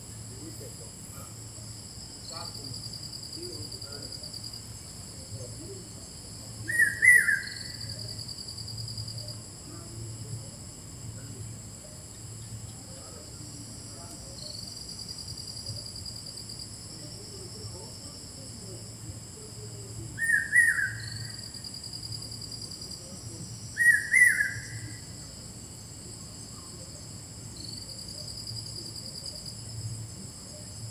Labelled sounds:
Common Hawk-Cuckoo (Hierococcyx varius)
- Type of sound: call